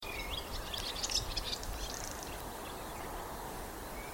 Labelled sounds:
Barn Swallow (Hirundo rustica)
- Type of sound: flight song
- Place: Pinhal da Gelfa (near Vila Praia de Âncora), Caminha, Viana do Castelo, Portugal
- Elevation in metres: 10
- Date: 2022-04-03 11:54